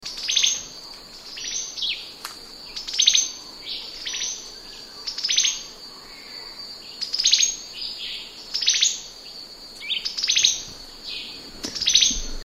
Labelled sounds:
Cabanis's Wren (Cantorchilus modestus)
- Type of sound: song
- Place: Santa Rosa National Park, Costa Rica
- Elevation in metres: 300
- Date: 2006-04-27 09:00
- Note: This is the intro note of the male as he tries to initiate a duet with a female